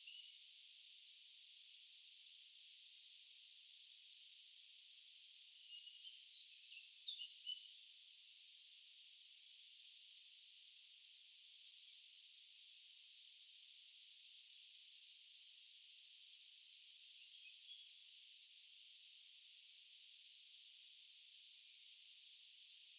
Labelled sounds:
European Robin (Erithacus rubecula)
- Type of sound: call